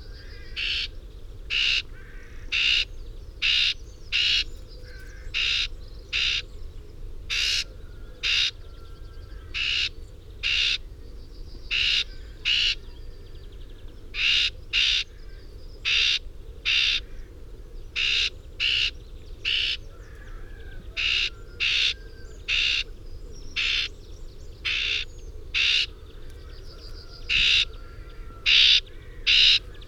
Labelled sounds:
Common Whitethroat (Curruca communis)
- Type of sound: call